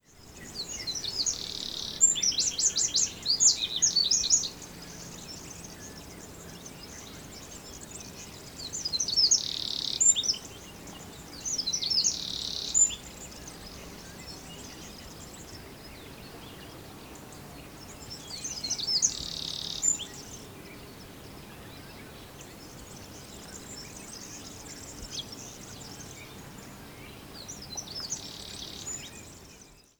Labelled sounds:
Eurasian Wren (Troglodytes troglodytes)
- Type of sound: song
- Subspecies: kabylorum
- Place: Tinja, Gouvernorat de Bizerte, Tunisia
- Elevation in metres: 50
- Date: 2016-02-03 11:25